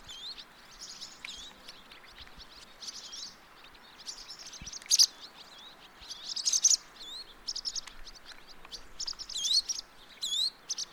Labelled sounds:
Barn Swallow (Hirundo rustica)
- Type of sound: call